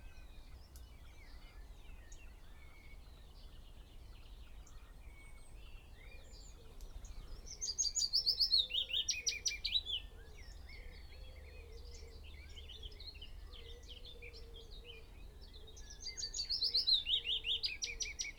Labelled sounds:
Willow Warbler (Phylloscopus trochilus)
- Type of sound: song